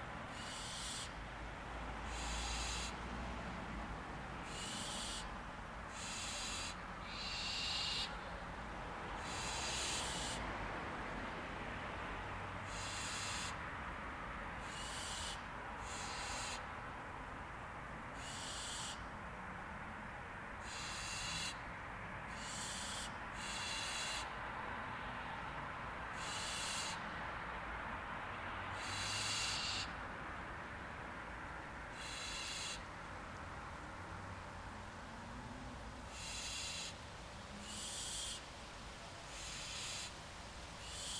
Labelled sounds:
Western Barn Owl (Tyto alba)